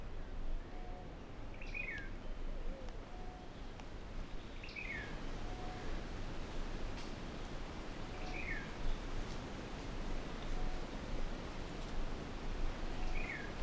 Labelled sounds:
White-bellied Wren (Uropsila leucogastra)
- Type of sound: song
- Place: Cayo; Moonracer Farm, Belize
- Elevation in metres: 285
- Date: 2016-05-10 16:00
- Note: Upperstory vine tangles. Same individual as XC318959, XC318960, XC318961, XC318963, XC318964. Field Number: BZ2016 JRS 026